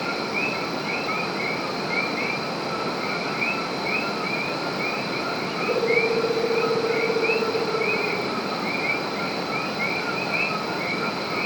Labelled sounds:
Puerto Rican Owl (Gymnasio nudipes)
- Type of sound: song